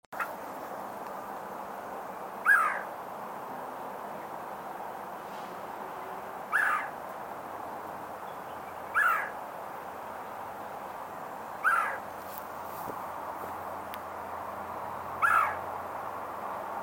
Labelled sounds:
Spotless Crake (Zapornia tabuensis)
- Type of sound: call
- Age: adult
- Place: Padstow, City of Canterbury-Bankstown, New South Wales, Australia
- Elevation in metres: 10
- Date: 2022-09-08 17:20
- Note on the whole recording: Very likely an adult male. This is a questing/locating call made to travel over longer distances. I've also heard it at night